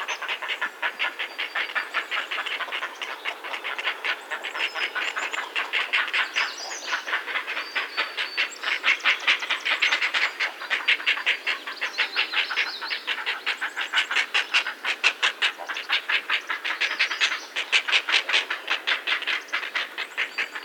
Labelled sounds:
Great Blue Heron (Ardea herodias)
- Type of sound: call